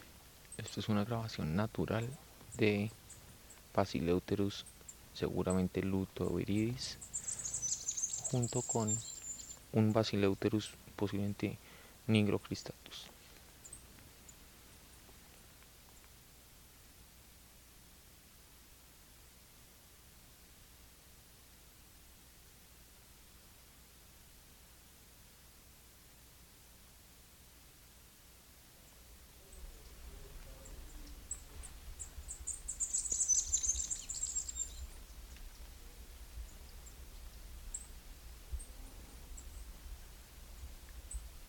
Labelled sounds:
Masked Flowerpiercer (Diglossa cyanea)